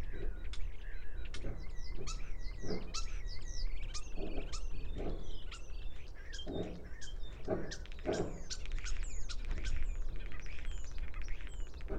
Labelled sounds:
Common Starling (Sturnus vulgaris)